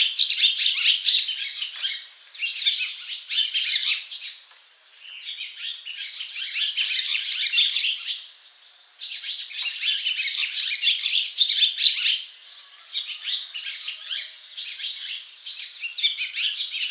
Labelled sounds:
Barn Swallow (Hirundo rustica)
- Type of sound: song